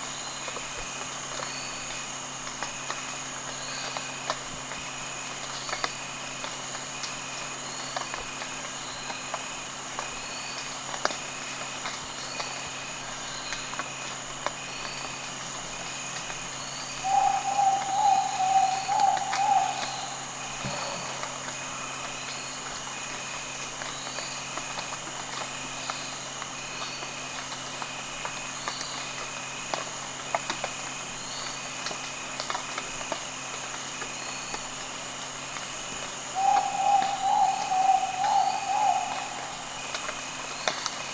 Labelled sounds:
Snethlage's Antpitta (Hylopezus paraensis)
- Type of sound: canto